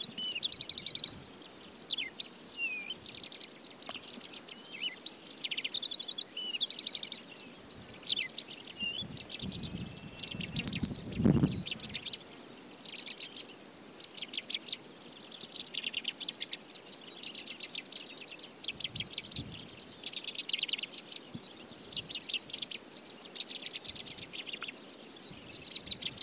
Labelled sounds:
Melodious Lark (Mirafra cheniana)